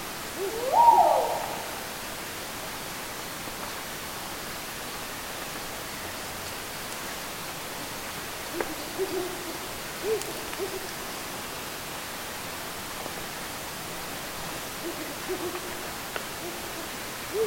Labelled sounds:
African Wood Owl (Strix woodfordii)
- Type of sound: call